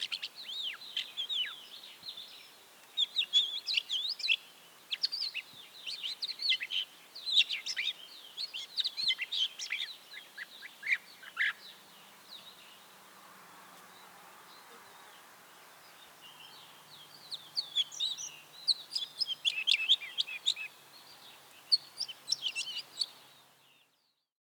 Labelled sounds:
Isabelline Shrike (Lanius isabellinus)
- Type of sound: song